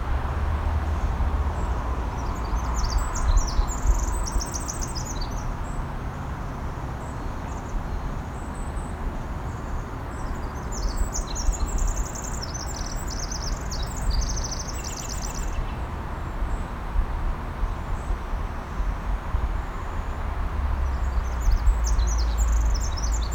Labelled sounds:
Pacific Wren (Troglodytes pacificus)
- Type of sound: song